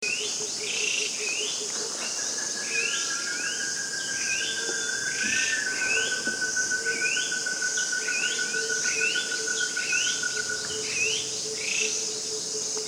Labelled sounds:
Yellow-throated Tinkerbird (Pogoniulus subsulphureus)
- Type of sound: song
- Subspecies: chrysopygus
- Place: Ashanti Forest Region, Ghana
- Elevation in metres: 360
- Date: 2013-03-01 16:30